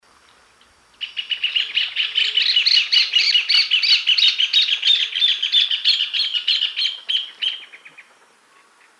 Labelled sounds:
Rufous Hornero (Furnarius rufus)
- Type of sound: duet
- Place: Rio Pixaim, Poconé, Mato Grosso, Brazil
- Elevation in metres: 115
- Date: 2004-07-08 15:45